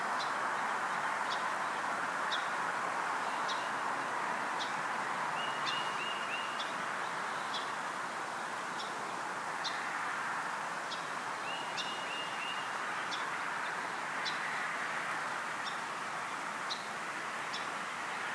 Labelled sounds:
Song Sparrow (Melospiza melodia)
- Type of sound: call
- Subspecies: melodia
- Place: Yard, Croton, New York, United States
- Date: 2011-03-31 8:44